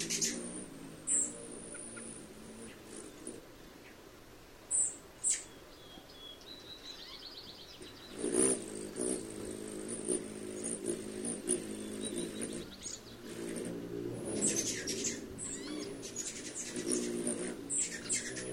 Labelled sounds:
Rufous Hummingbird (Selasphorus rufus)
- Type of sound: flight call